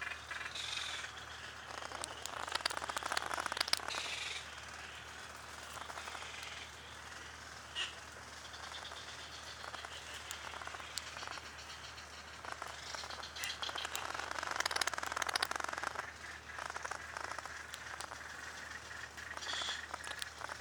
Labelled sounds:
Black Noddy (Anous minutus)
- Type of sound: call